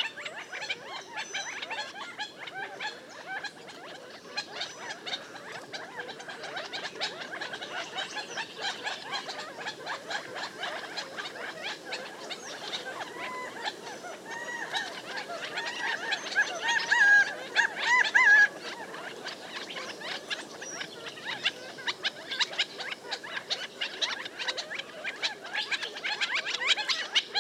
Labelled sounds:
Gambel's Quail (Callipepla gambelii)